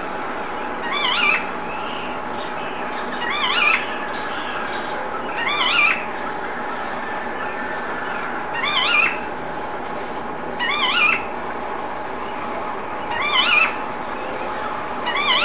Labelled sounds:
Spectacled Thrush (Turdus nudigenis)
- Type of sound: call